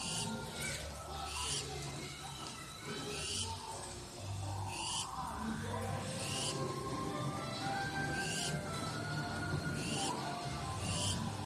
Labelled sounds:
American Barn Owl (Tyto furcata)
- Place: Sicaya, Huancayo, Junín, Peru
- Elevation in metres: 3300
- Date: 2021-06-04 18:30